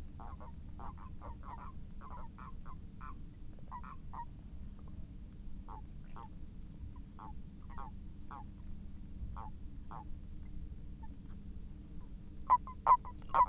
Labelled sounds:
Common Toad (Bufo bufo)
- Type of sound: advertisement call